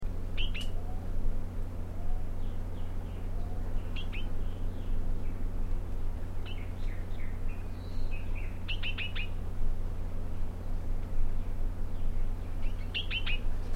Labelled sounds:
Bahama Oriole (Icterus northropi)
- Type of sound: call
- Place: Andros, Bahamas
- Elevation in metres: 0
- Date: 2010-04-24